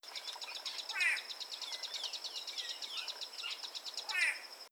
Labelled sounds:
Beautiful Sunbird (Cinnyris pulchellus)
- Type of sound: song
- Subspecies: melanogastrus
- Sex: male
- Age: adult
- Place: Tortilis Camp, Amboseli, Kajiado County, Kenya
- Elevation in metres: 1200
- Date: 2020-12-02 11:04
- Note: Bird singing on flowering shrub. Recording extracted from camera video. Amplified and high pass filters applied using Audacity